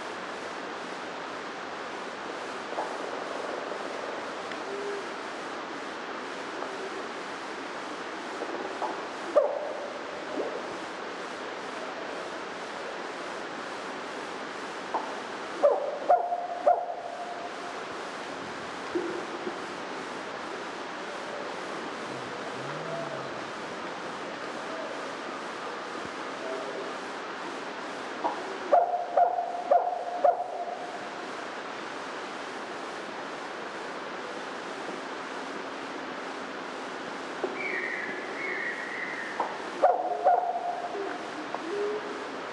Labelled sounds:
Sungrebe (Heliornis fulica)